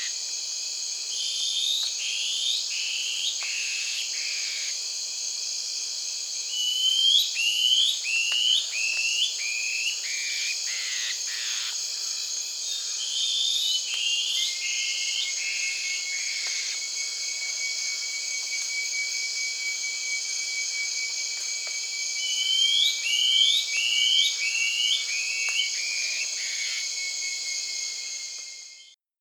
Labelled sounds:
White-throated Antbird (Oneillornis salvini)
- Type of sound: song